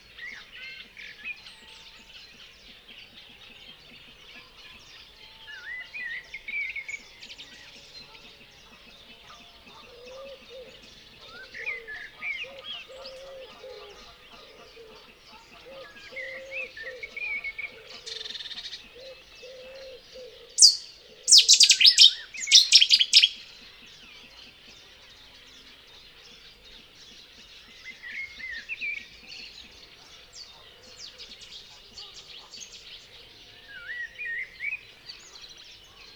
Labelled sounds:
Cetti's Warbler (Cettia cetti)
- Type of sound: song